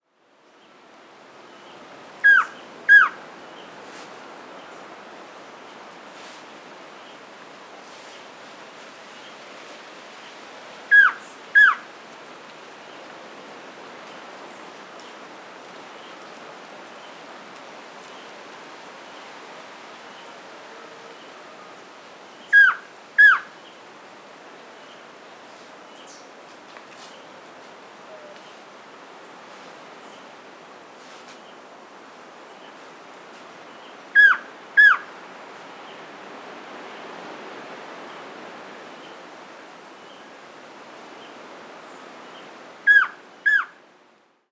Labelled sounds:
Collared Trogon (Trogon collaris)
- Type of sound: song
- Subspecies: aurantiiventris
- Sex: male
- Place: Anton Valley, Antón, Coclé Province, Panama
- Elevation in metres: 900
- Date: 2020-03-10 09:30
- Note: MixPre 3 II / SennheiserME66-K6 ; High Pass Filter 800Hz 6db